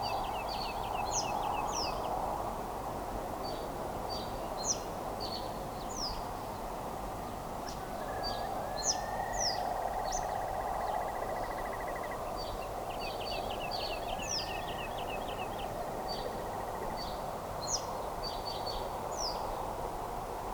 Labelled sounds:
Common Reed Bunting (Emberiza schoeniclus)
- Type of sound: song